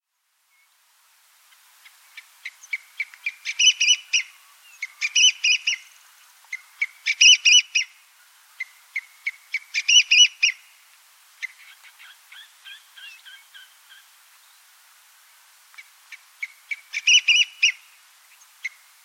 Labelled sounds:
Red-winged Francolin (Scleroptila levaillantii)
- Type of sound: call
- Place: Near Martindale, Eastern Cape, South Africa
- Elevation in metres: 240
- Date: 2018-06-02 08:04
- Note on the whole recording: Calling from long grass with scattered bushes. Some intervals between calls were shortened somewhat